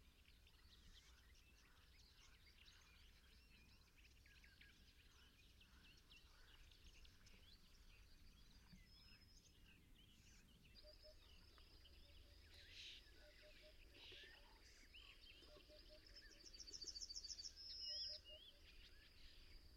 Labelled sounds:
Thrush Nightingale (Luscinia luscinia)
- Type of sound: song